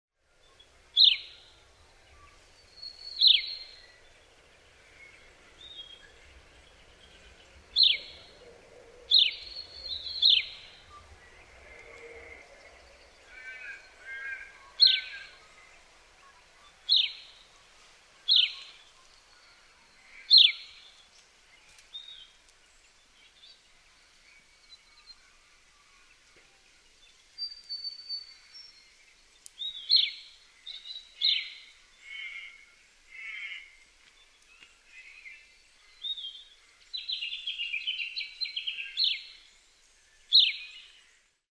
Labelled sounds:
Horsfield's Bronze Cuckoo (Chrysococcyx basalis)
- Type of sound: call
- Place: Tooborac State Forest, Victoria, Australia
- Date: 2023-10-15 10:00